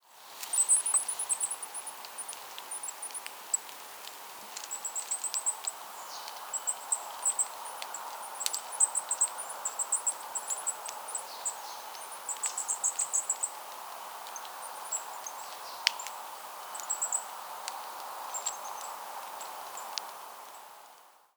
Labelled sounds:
Goldcrest (Regulus regulus)
- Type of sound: call
- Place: Gemeinde Röns (near Röns), Feldkirch, Vorarlberg, Austria
- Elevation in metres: 600
- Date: 2021-11-21 10:15